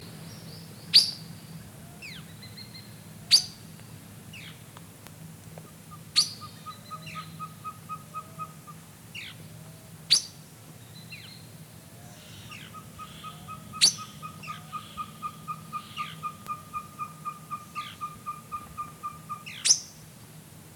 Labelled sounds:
Orinoco Saltator (Saltator orenocensis)